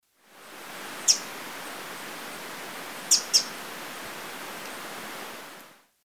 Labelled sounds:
Eurasian Wren (Troglodytes troglodytes)
- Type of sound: call
- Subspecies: taivanus
- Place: Yushan National Park, Taiwan
- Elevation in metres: 3500
- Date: 2009-06-29 12:50